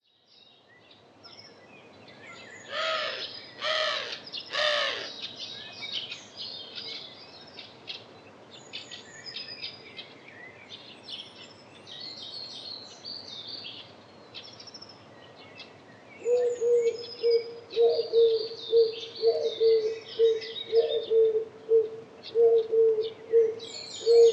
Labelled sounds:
Eurasian Collared Dove (Streptopelia decaocto)
- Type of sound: song
- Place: Östhammar, Östhammar Municipality, Uppsala län, Sweden
- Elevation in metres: 10
- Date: 2022-05-22 07:00